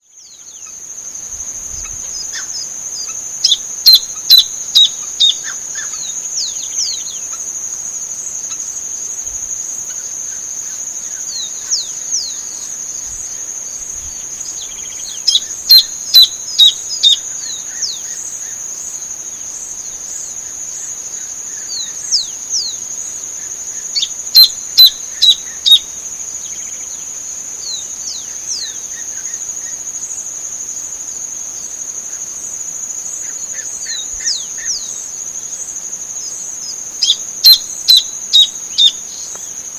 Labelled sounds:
Freckle-breasted Thornbird (Phacellodomus striaticollis)
- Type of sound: song
- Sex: male
- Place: Laguna del Diario, Maldonado, Uruguay
- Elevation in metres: 5
- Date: 2013-12-21 09:00
- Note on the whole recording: Bird sing after playback near the lagoon